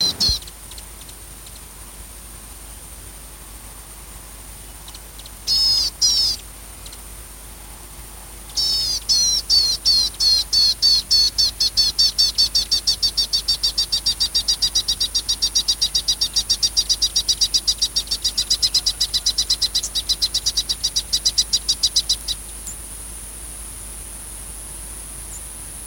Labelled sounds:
Ashy Prinia (Prinia socialis)
- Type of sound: alarm call
- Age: adult
- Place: Chennai, Kanchipuram, Tamil Nadu, India
- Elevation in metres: 0
- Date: 2020-10-10 10:30